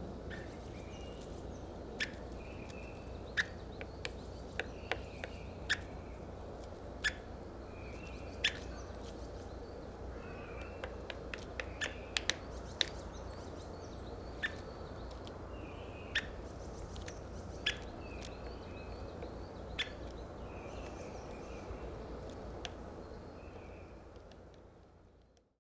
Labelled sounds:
White-backed Woodpecker (Dendrocopos leucotos)
- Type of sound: call